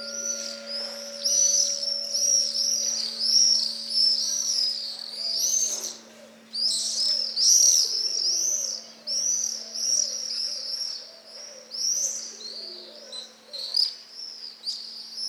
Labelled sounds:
Common Swift (Apus apus)